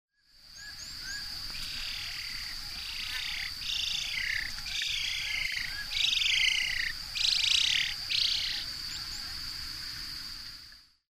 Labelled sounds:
Chestnut-bellied Starling (Lamprotornis pulcher)
- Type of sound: call
- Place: Bawku West, Upper East Region, Ghana
- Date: 2022-03-14 09:00